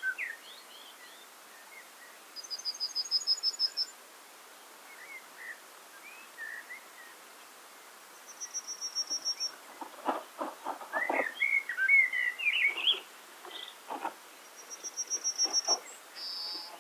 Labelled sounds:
Common Blackbird (Turdus merula)
- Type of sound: song